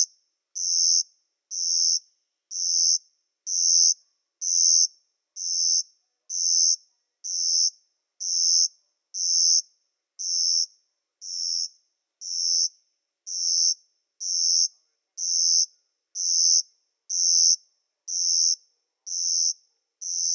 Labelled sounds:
Baikal Bush Warbler (Locustella davidi)
- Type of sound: song